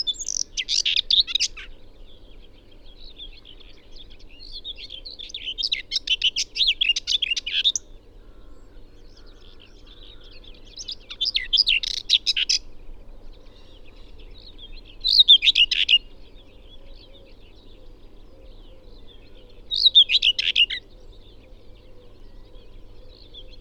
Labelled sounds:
Common Whitethroat (Curruca communis)
- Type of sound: song